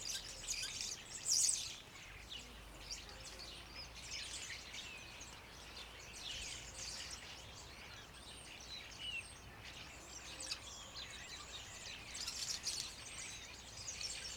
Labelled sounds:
Common Starling (Sturnus vulgaris)
- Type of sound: call